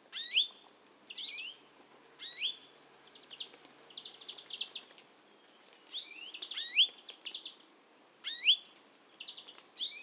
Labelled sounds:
European Greenfinch (Chloris chloris)